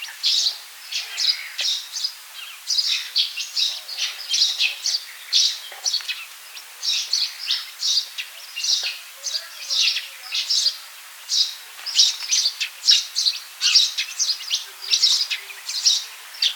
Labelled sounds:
Eurasian Tree Sparrow (Passer montanus)
- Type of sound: call